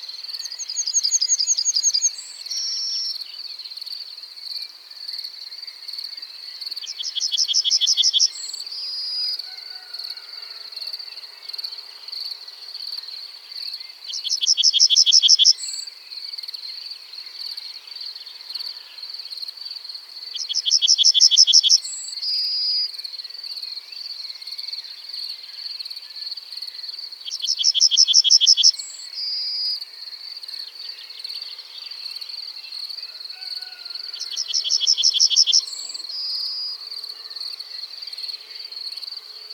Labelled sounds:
Yellowhammer (Emberiza citrinella)
- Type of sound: song